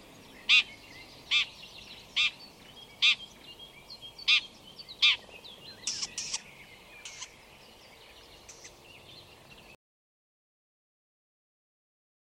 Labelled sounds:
Red-backed Shrike (Lanius collurio)